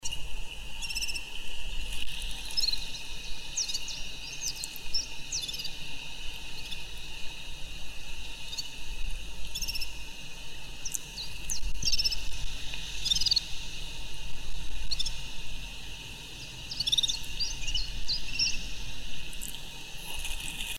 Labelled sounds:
Red-fronted Serin (Serinus pusillus)
- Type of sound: song
- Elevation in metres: 4800
- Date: 2023-06-16 08:00
- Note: A group of birds were vocalizing on rock in a meadow